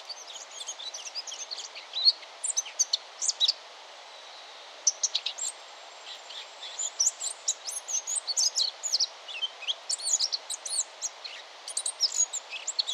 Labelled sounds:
Eurasian Blackcap (Sylvia atricapilla)
- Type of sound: song